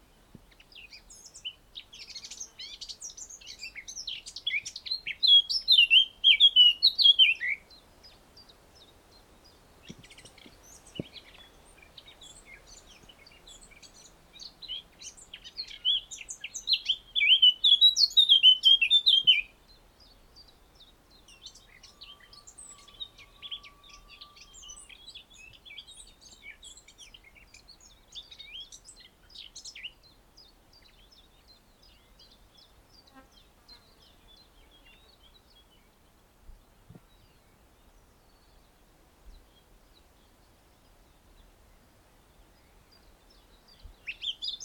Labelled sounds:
Eurasian Blackcap (Sylvia atricapilla)
- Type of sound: song